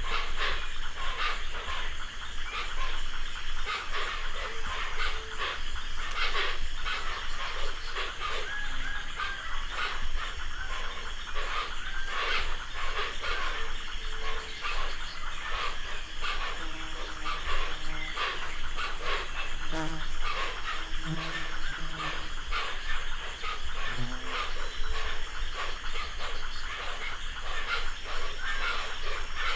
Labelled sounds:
Hoatzin (Opisthocomus hoazin)